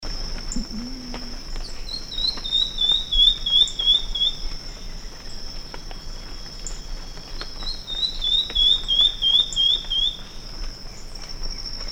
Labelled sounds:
Dusky Leaftosser (Sclerurus obscurior)
- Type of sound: song
- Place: Ubatuba, SP. Folha Seca, Brazil
- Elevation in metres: 10
- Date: 1999-02-28 06:15